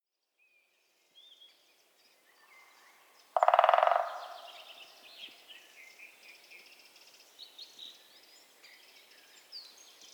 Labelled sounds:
Great Spotted Woodpecker (Dendrocopos major)
- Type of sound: drumming
- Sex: male
- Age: adult
- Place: Hoenderlosche Bos, Netherlands
- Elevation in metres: 70
- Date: 2022-03-25 06:48